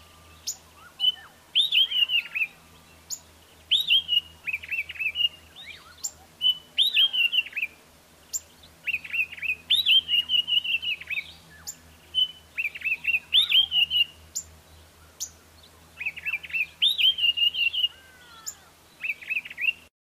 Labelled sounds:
White-browed Scrub Robin (Cercotrichas leucophrys)
- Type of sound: song